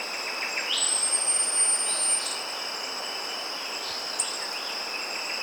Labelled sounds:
Timor Stubtail (Urosphena subulata)
- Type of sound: call, song
- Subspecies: advena
- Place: Mt Waiwuli near Letwurung, East Babar, Maluku Barat Daya, Maluku, Indonesia
- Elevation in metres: 300
- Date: 2011-08-11 09:00